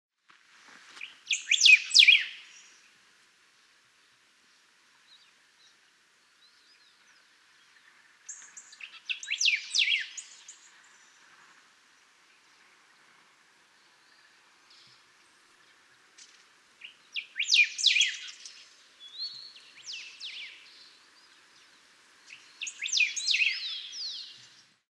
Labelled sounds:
Golden-billed Saltator (Saltator aurantiirostris)
- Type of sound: song
- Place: Cuesta de Obispo road, Salta, Argentina
- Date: 2013-10-15 09:00